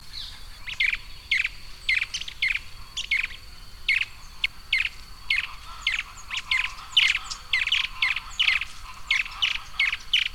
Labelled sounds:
Rusty-backed Antwren (Formicivora rufa)
- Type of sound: ID certainty 100%. (Archiv. tape 379 side A track 25 seq. A)